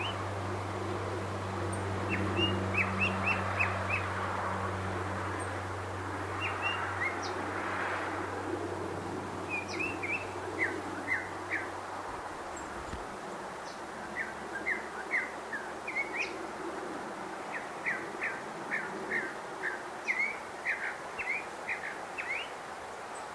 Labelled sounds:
Tropical Mockingbird (Mimus gilvus)
- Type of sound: song
- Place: 8 kms north of Salinas, Imbabura, Ecuador
- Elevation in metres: 1500
- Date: 2014-10-11 11:00